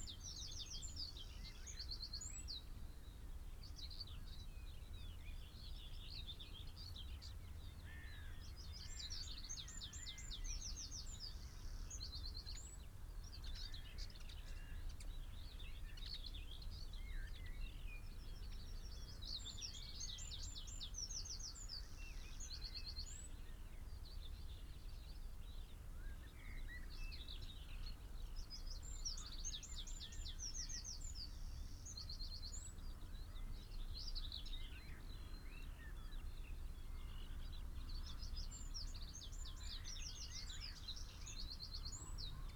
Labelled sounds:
Common Whitethroat (Curruca communis)
- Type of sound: song